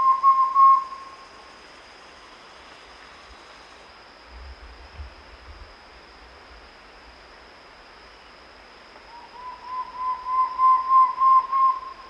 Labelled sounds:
Tepui Antpitta (Myrmothera simplex)
- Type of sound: song